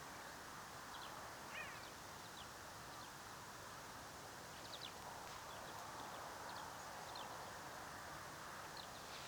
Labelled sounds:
Pin-tailed Sandgrouse (Pterocles alchata)
- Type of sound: call
- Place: Mas Chauvet / ISTRES, France
- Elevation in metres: 30
- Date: 2021-11-21 10:00